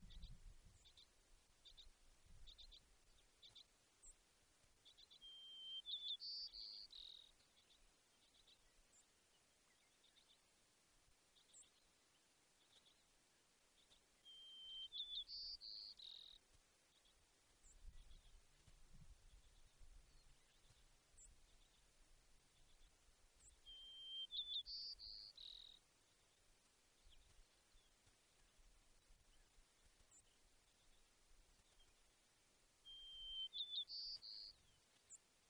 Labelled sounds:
White-crowned Sparrow (Zonotrichia leucophrys)
- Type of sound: song